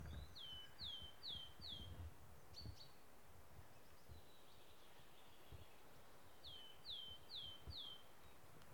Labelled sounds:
Willow Tit (Poecile montanus)
- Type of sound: song
- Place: Harudden, Sundsvall, Västernorrlands län, Sweden
- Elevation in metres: 0
- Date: 2020-05-29 05:30